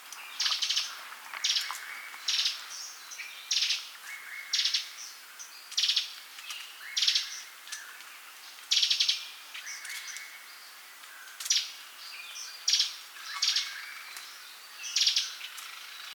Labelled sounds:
Evergreen Forest Warbler (Bradypterus lopezi)
- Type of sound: alarm call